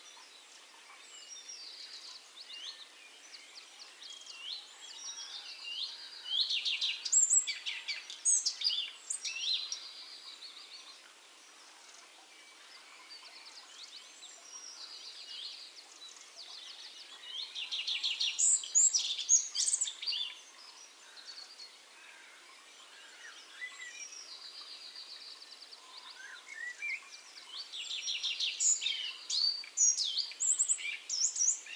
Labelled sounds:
Common Redstart (Phoenicurus phoenicurus)
- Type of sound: song